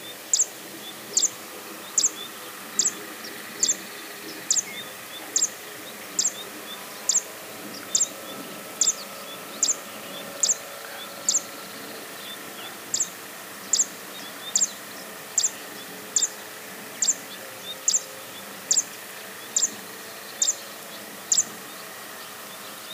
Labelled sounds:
Zitting Cisticola (Cisticola juncidis)
- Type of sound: song